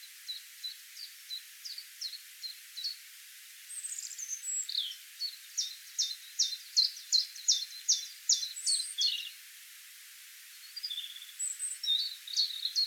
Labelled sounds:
Common Chiffchaff (Phylloscopus collybita)
- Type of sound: song